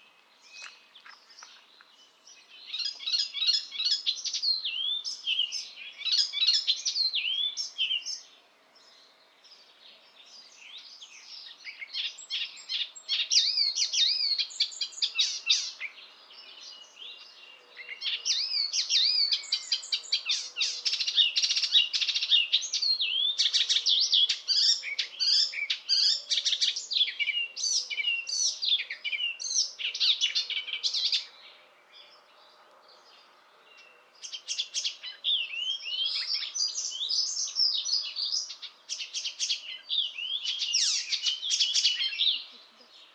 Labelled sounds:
Icterine Warbler (Hippolais icterina)
- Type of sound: song